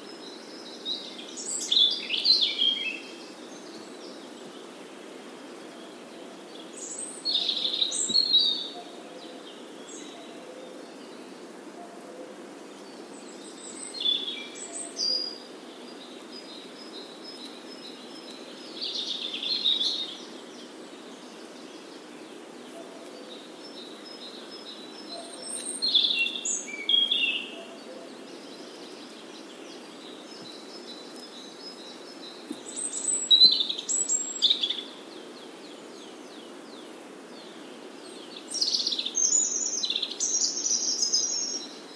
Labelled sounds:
European Robin (Erithacus rubecula)
- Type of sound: song